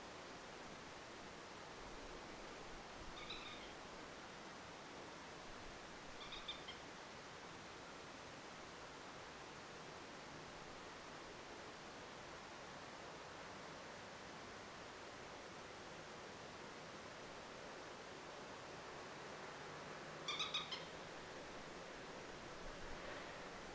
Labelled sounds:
Common Moorhen (Gallinula chloropus)
- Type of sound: nocturnal flight call
- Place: Valencia city, Comunidad Valenciana, Spain
- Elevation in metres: 10
- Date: 2020-05-18 00:31